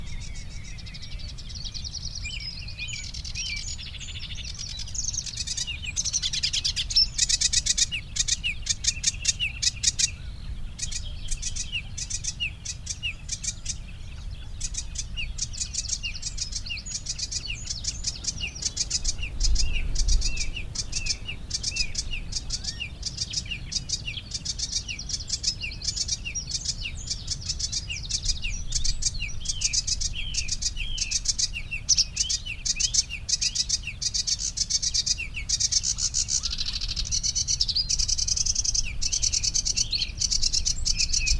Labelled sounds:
Sedge Warbler (Acrocephalus schoenobaenus)
- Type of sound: song
- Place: Argyll and Bute, Scotland, United Kingdom
- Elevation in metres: 0
- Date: 2018-05-24 06:09
- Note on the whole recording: Sedge warbler song soundscape ... not filtered ... SASS ... background noise and blustery wind